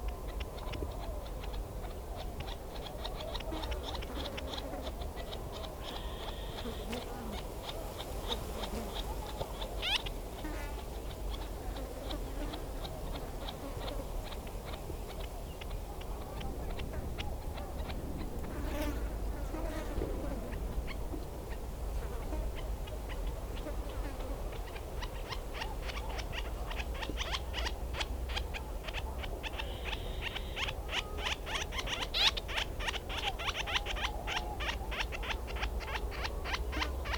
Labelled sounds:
Scissor-tailed Kite (Chelictinia riocourii)